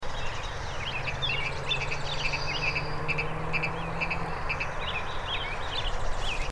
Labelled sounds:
Virginia Rail (Rallus limicola)
- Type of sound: song
- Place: Swan Lake, Victoria, Vancouver Island, BC, Canada
- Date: 2013-04-14 06:24